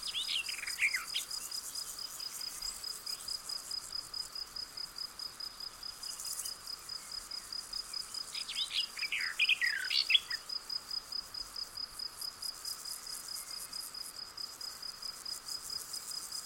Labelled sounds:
Garden Warbler (Sylvia borin)
- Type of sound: song